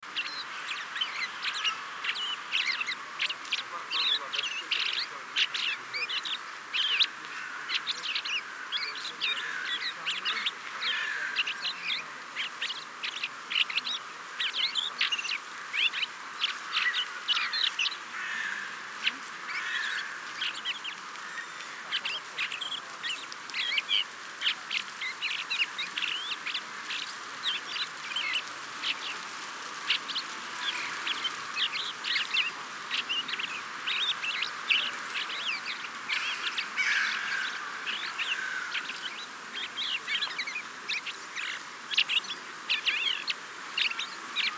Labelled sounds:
Fieldfare (Turdus pilaris)
- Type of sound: song, subsong
- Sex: male
- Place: Warszawa (near Warsaw), Warszawa, Masovian Voivodeship, Poland
- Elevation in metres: 80
- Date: 2013-11-03 14:24
- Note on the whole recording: Subsong or autumn song - part of 16min recording, quite warm autumn +16stC while last Year in this day was about 0stC, bird was singing on the top of the tree with and without presence of second bird, bird was singing in the "free time" among feeding on nearby hawthorns